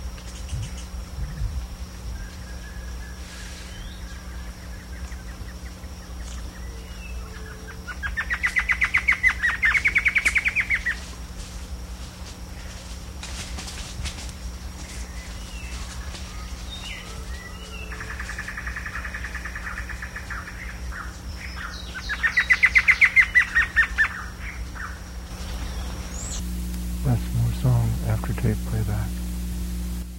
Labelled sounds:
Large-billed Antwren (Herpsilochmus longirostris)
- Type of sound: song